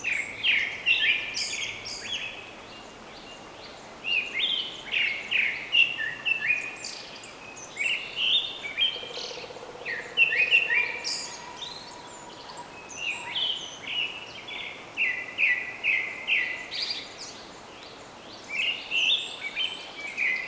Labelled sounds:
Grey-backed Thrush (Turdus hortulorum)